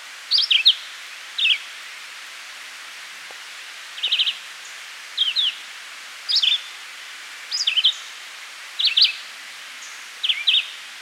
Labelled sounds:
Red-eyed Vireo (Vireo olivaceus)
- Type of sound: song